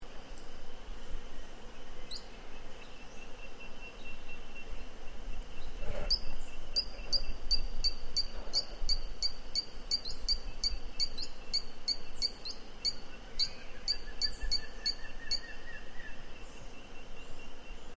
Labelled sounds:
Short-tailed Pygmy Tyrant (Myiornis ecaudatus)
- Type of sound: call
- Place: Cristalino Jungle Lodge, MT, Brazil
- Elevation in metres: 260
- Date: 2011-09-23 06:27
- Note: Same bird and session as XC129926. Fast call notes from a bird perched in a tree overhead. Along the Caja trail at the "secret garden" in terra firme forest